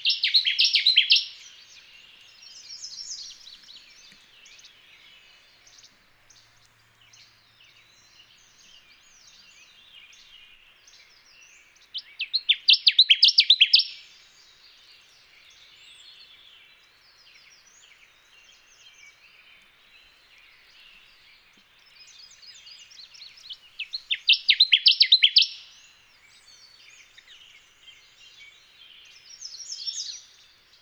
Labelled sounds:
Connecticut Warbler (Oporornis agilis)